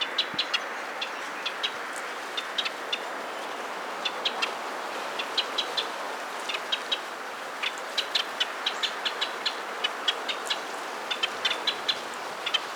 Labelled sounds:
Tacazze Sunbird (Nectarinia tacazze)
- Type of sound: call
- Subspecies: jacksoni
- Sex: female, male
- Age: adult
- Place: Gakawa (near Gitinga Village), Kieni East, Wilaya ya Nyeri, Kenya
- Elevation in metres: 1900
- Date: 2022-08-25 10:30